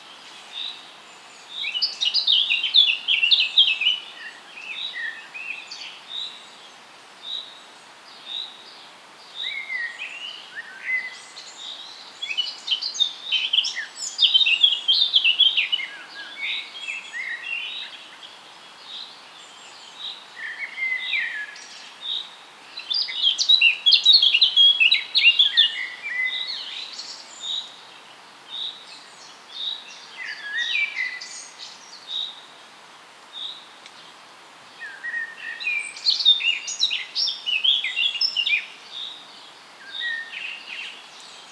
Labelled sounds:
Eurasian Blackcap (Sylvia atricapilla)
- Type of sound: song
- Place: Gemeinde Schlins (near Schlins), Feldkirch, Vorarlberg, Austria
- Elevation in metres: 550
- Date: 2021-06-10 07:30
- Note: ZOOM H4n Pro + Rode NTG1, low cut (Rec. + Mic.), windshield, no wind, Editing: Highpass Filter ampl 20x, 1500-6db, norm -3db, distance to bird ~5-10m, in woodland (forest edge)